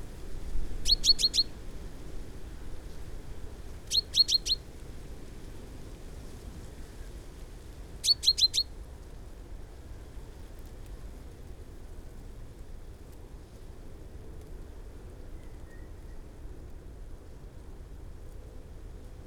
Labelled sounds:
Great Tit (Parus major)
- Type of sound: call